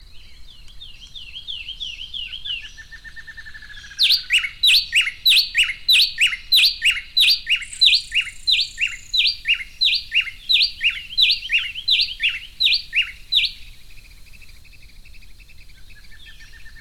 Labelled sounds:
Long-billed Wren (Cantorchilus longirostris)
- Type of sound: song
- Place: Angra dos Reis, Rio de Janeiro, Brazil
- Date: 2004-07-26 07:00
- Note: ID certainty 100%. (Archiv. tape 324 side B track 9 seq. A)